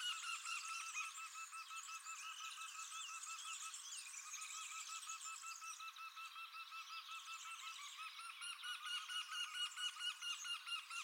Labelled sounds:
Eurasian Wryneck (Jynx torquilla)
- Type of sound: begging call